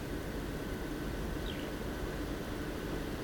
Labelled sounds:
Eurasian Skylark (Alauda arvensis)
- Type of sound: nocturnal flight call
- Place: Uppsala, Uppsala, Uppsala län, Sweden
- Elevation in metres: 30
- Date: 2022-08-04 03:11